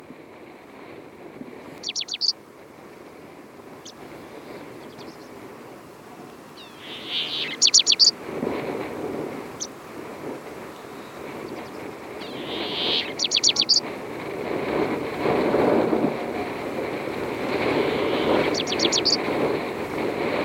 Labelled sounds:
Short-billed Pipit (Anthus furcatus)
- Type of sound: flight call, song
- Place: Arerunguá, Departamento de Salto, Uruguay
- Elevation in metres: 160
- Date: 2022-12-16 10:30